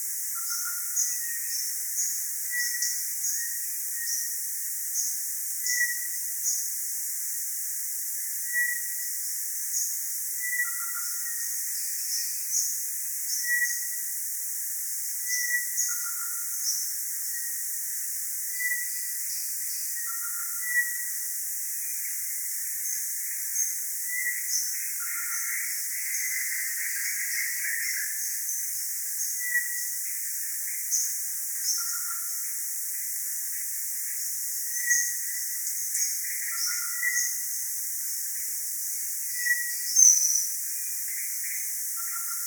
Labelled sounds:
Dark Batis (Batis crypta)
- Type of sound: call
- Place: Dibililo camp, Mafwemiro forest, Mpwapwa, Dodoma Region, Tanzania
- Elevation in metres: 1972
- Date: 2019-06-08 06:49